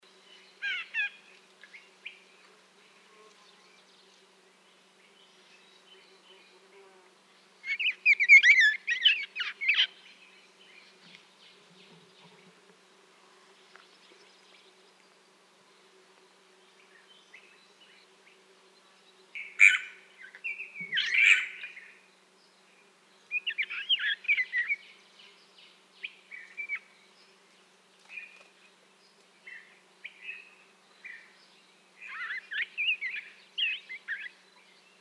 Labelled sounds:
Scott's Oriole (Icterus parisorum)
- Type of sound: subsong
- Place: Portal, Arizona, United States
- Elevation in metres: 1400
- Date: 2014-07-27 05:52
- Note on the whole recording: first (and better) of two recordings; interval shortened at 0:18; looks like hatch year male (about one month old), olive with just a little dusky on the lower throat, calling and singing soft, warbled songs like subsong from high, exposed perches of a tall, dead sycamore in the riparian